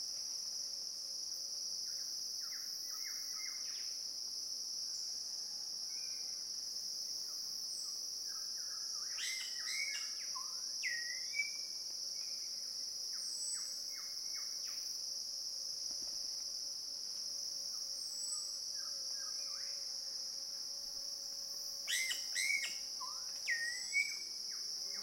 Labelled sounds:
Banggai Crow (Corvus unicolor)
- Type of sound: call